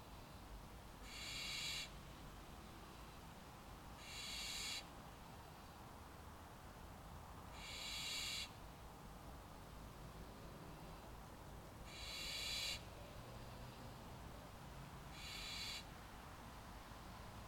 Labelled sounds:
Western Barn Owl (Tyto alba)